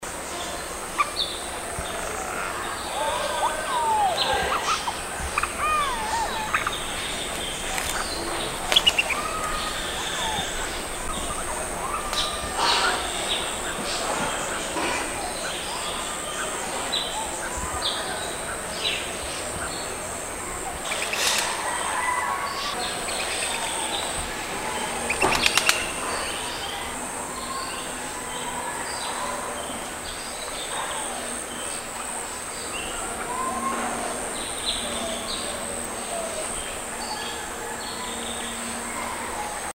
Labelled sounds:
Yellow-footed Green Pigeon (Treron phoenicopterus)
- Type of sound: call, song
- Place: Wildgrass Lodge, Golaghat, Assam, India
- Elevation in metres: 90
- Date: 2012-11-24 13:00
- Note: Several birds seen in the canopy of a tree in the grounds of the lodge